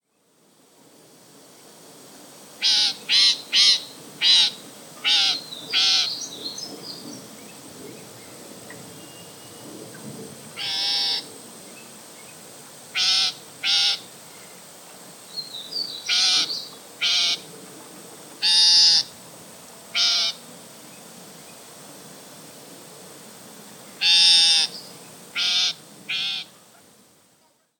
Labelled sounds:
Loggerhead Shrike (Lanius ludovicianus)
- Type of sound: call
- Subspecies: ludovicianus
- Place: Savannah, Chatham County, Georgia, United States
- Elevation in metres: 0
- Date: 2019-08-03 09:30
- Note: Common and regular year-round at this location (Hutchinson Island). Species has bred at a nearby location and most likely here as well since today's cont was 9 birds. Scrub and open grassland in an abandoned housing development